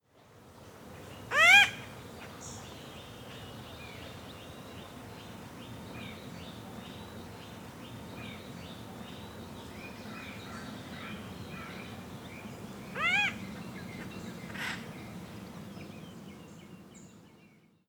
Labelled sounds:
Acorn Woodpecker (Melanerpes formicivorus)
- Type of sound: call
- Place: Santa Barbara, California, Botanical Gardens, United States
- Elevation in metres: 220
- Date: 2018-04-23 9:52